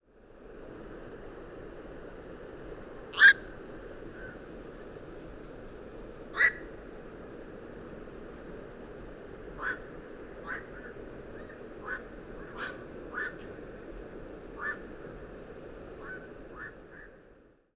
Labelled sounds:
Black-crowned Night Heron (Nycticorax nycticorax)
- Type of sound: call, flight call, nocturnal flight call
- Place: Vega de Toledo (near Polán), Toledo, Castilla-La Mancha, Spain
- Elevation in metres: 420
- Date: 2022-10-30 19:00